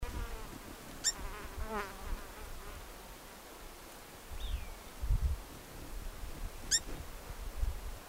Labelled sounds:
Perija Metaltail (Metallura iracunda)
- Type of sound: call
- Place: Cesar. Manaure, Serranía de Perijá, Páramo de Sabana Rubia, Colombia
- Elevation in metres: 3000
- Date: 2015-03-31 10:00